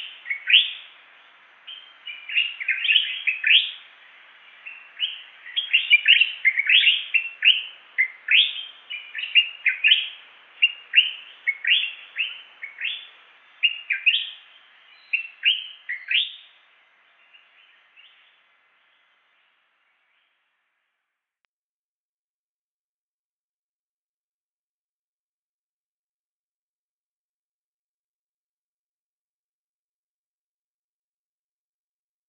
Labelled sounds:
Common Bulbul (Pycnonotus barbatus)
- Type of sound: song